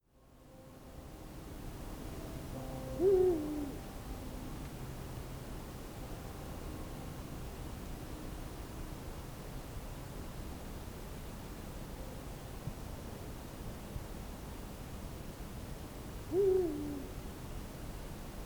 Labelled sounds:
Eurasian Eagle-Owl (Bubo bubo)
- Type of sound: song
- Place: Enzkreis (near Mühlacker), Karlsruhe, Baden-Württemberg, Germany
- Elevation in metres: 320
- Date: 2017-12-26 17:38
- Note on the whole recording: First heard about 15 minutes prior to recording, probably started singing earlier (next day I heard him singing at 16:10; sunset about 16:30). Small clearing at the edge of a mixed forest. I found the remains of a Hedgehog some months ago close to this spot, and a partial plucking of a Buzzard not far away. Not exact location due to conservation